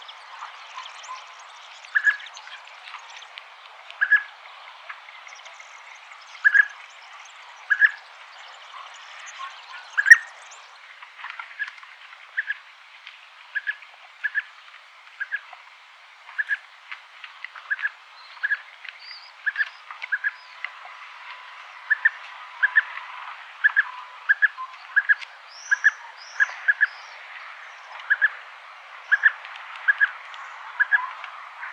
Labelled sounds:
European Bee-eater (Merops apiaster)